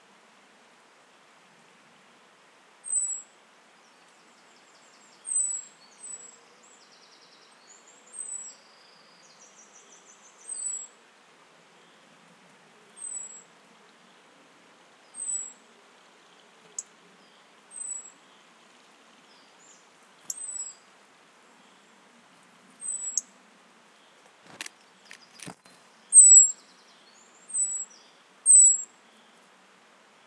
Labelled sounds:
European Robin (Erithacus rubecula)
- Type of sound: alarm call